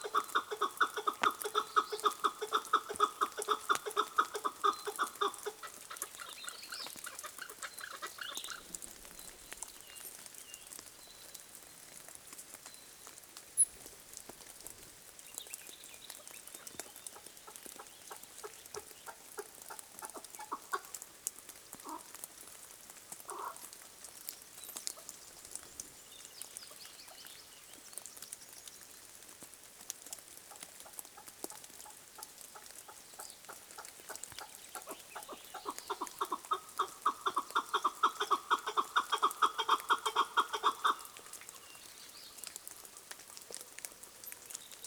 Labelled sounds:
Chukar Partridge (Alectoris chukar)
- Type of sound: song